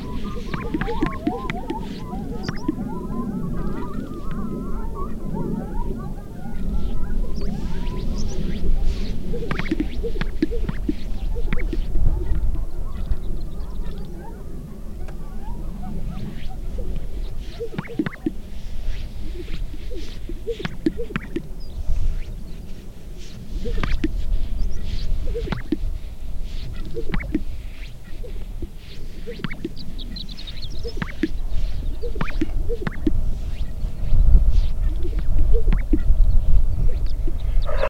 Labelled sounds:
Sage Grouse (Centrocercus urophasianus)
- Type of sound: song